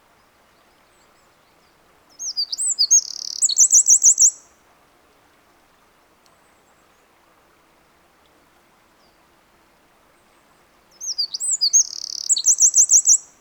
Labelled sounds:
Eurasian Wren (Troglodytes troglodytes)
- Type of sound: song